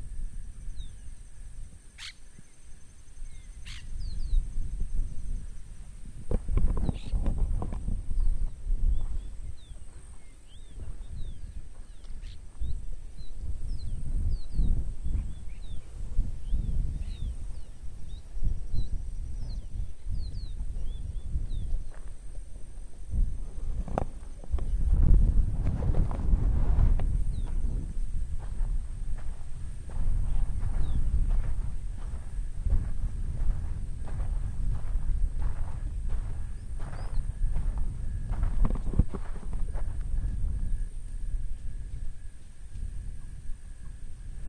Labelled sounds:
Marsh Seedeater (Sporophila palustris)
- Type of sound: song